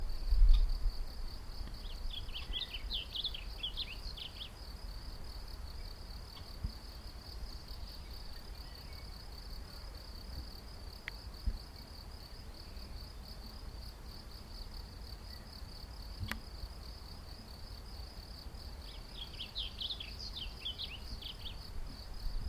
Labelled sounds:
Blue Grosbeak (Passerina caerulea)
- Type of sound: song
- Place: San Luis NWR, Merced County, California, United States
- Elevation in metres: 20
- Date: 2015-05-24 11:00